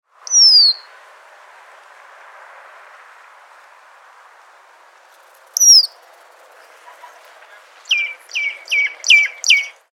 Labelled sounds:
Scrub Blackbird (Dives warczewiczi)
- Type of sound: call
- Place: Pantanos de Villa, Lima, Peru
- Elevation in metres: 0
- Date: 2016-11-30